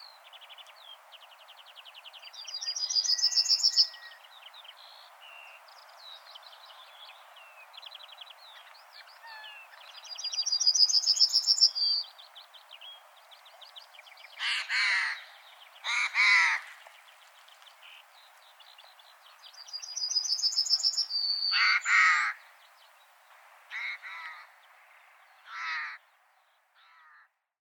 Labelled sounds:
Yellowhammer (Emberiza citrinella)
- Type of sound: song